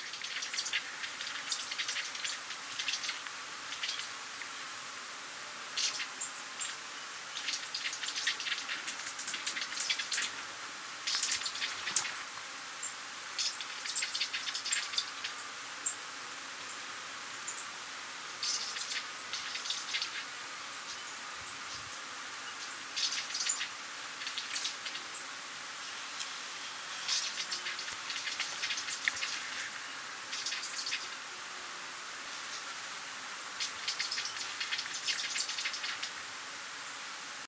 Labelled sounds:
Red-tailed Comet (Sappho sparganurus)
- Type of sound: call